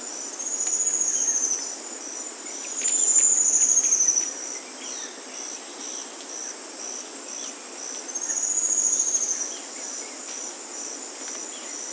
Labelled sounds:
Rufous-backed Stipplethroat (Epinecrophylla haematonota)
- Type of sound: song